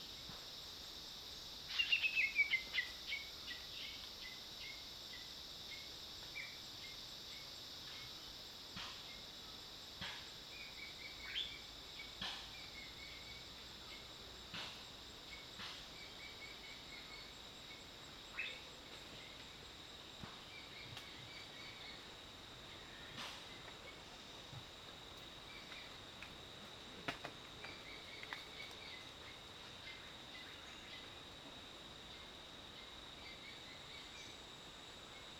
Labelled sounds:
Northern Fantail (Rhipidura rufiventris)
- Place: Alexishafen, Madang, Madang Province, Papua New Guinea
- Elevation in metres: 54
- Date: 2022-04-04 09:00
- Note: Low-pass filter at 4 kHz